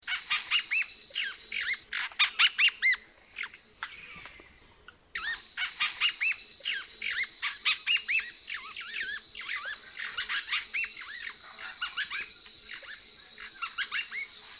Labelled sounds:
Brown Nunlet (Nonnula brunnea)
- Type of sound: call
- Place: Yasuní Research Station, Parque Nacional Yasuní, Orellana, Ecuador
- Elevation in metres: 250
- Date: 2010-08-19 12:45
- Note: calls from a pair in response to playback